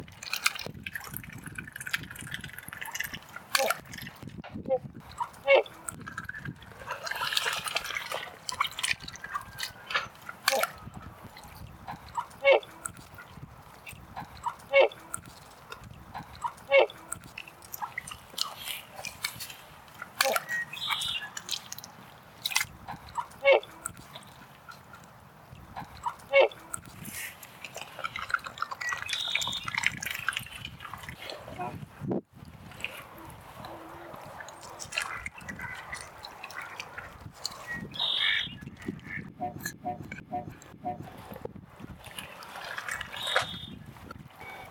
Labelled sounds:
Trumpeter Swan (Cygnus buccinator)
- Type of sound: call
- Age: juvenile
- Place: Swan Lake, Victoria, Vancouver Island, BC, Canada
- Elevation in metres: 10
- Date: 2022-01-10 15:30
- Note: Two juveniles calling while feeding, about 2 meters apart, dipping heads into reedbeds to feed, and occasionally calling each other. One adult was also feeding, about 5 meters distance from the two juveniles